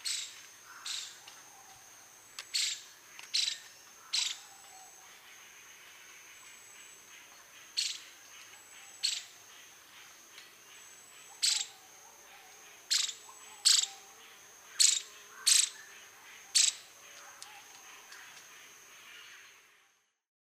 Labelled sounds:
White-browed Antbird (Myrmoborus leucophrys)